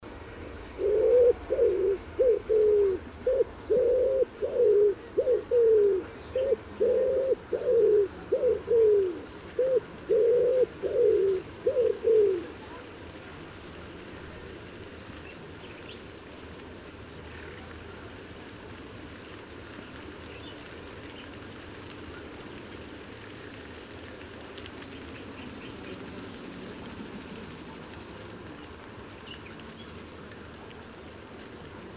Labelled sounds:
Common Wood Pigeon (Columba palumbus)
- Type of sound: song
- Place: Albatàrrec, Lleida, Catalonia, Spain
- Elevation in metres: 150
- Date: 2017-04-16 16:00